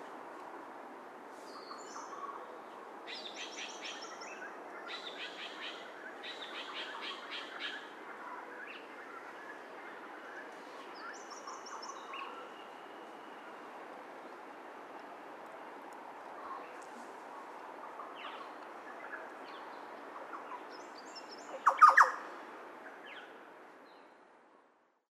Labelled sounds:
Green Oriole (Oriolus flavocinctus)